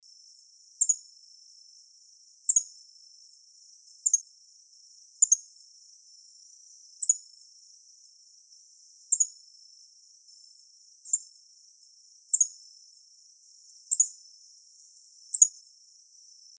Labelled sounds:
White-wedged Piculet (Picumnus albosquamatus)
- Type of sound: call
- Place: Dourado, São Paulo, Brazil
- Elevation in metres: 650
- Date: 2013-09-01 10:00
- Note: There were a couple feeding and one of them emitted this call sound